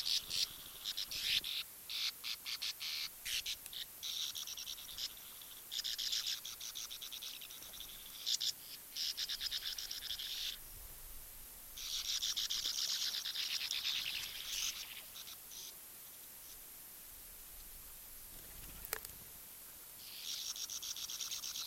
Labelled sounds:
Sand Martin (Riparia riparia)